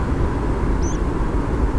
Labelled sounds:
Tree Pipit (Anthus trivialis)
- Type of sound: nocturnal flight call
- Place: Pinneberg (near Elmshorn), Schleswig-Holstein, Germany
- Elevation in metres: 10
- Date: 2019-09-14 00:00